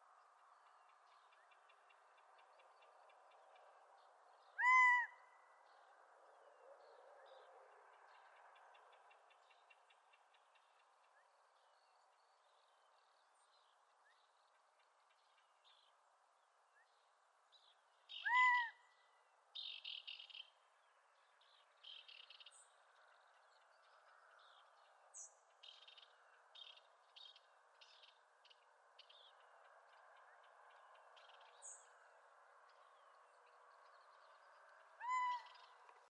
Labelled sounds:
Gambel's Quail (Callipepla gambelii)
- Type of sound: call